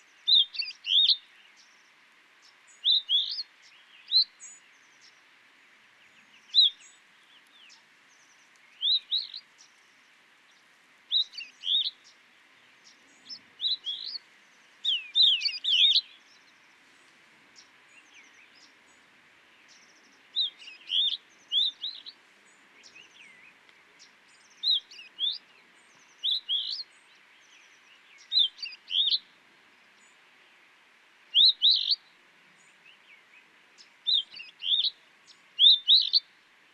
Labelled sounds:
Streaked Rosefinch (Carpodacus rubicilloides)
- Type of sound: song